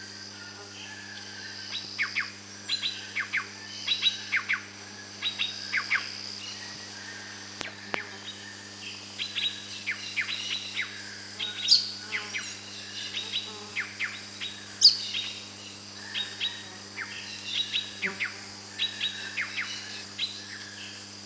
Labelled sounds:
Selva Cacique (Cacicus koepckeae)
- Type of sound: song
- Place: Cocha Cashu Biological Station, Manu National Park, Peru
- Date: 2001-09-22
- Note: series rapid duettings. Habitat: Evergreen lowland forest, Flood plain forest. Ref: CC10B353